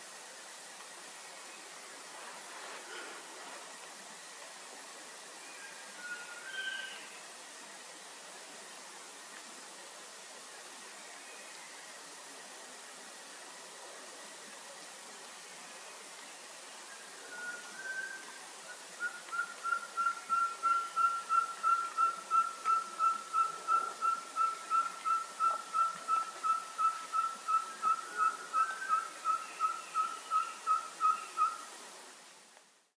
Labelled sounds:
Andean Pygmy Owl (Glaucidium jardinii)
- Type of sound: song